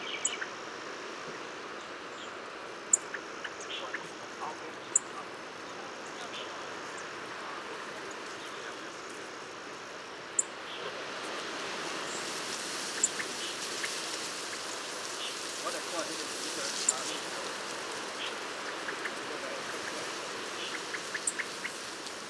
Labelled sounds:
Yellow-throated Bunting (Emberiza elegans)
- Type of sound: call
- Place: Dongyin Nursery, Taiwan
- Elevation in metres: 20
- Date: 2021-04-15 08:00